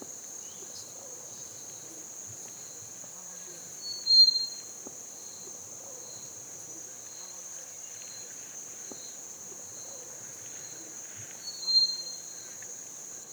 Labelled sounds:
Jameson's Wattle-eye (Platysteira jamesoni)